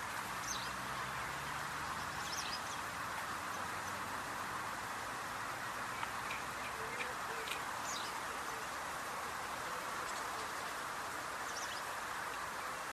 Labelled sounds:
White Wagtail (Motacilla alba)
- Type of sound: song